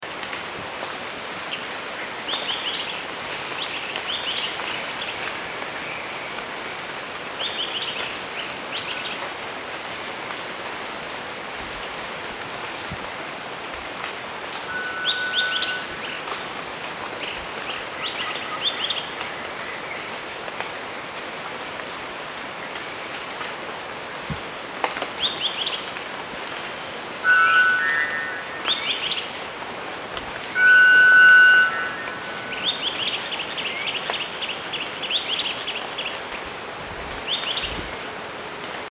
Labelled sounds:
Sooty-headed Tyrannulet (Phyllomyias griseiceps)
- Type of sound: call, song
- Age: adult
- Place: Uiramutã, State of Roraima, Brazil
- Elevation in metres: 1600
- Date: 2019-12-15 07:00